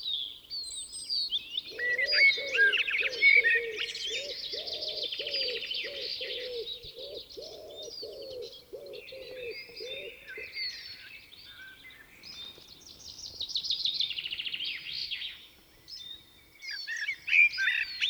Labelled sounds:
Common Blackbird (Turdus merula)
- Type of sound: song